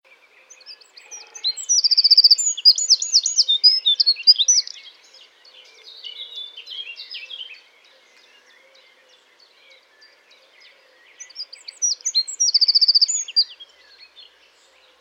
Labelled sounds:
Eurasian Wren (Troglodytes troglodytes)
- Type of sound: song
- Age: adult
- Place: Geel, Antwerpen, Vlaanderen, Belgium
- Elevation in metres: 20
- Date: 2020-04-27 18:50